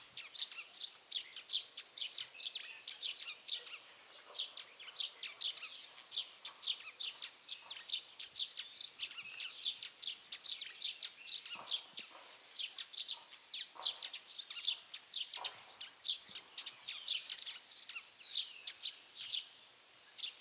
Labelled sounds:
Eurasian Tree Sparrow (Passer montanus)